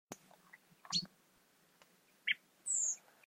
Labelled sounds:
Redwing (Turdus iliacus)
- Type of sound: call
- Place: Ibergeregg, Passhöhe (near Schwyz), Schwyz, Schwyz, Switzerland
- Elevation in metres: 1400
- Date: 2015-10-25 08:30